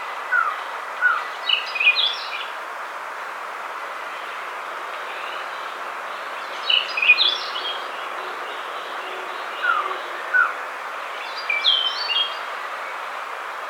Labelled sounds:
Black-headed Nightingale-Thrush (Catharus mexicanus)
- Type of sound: song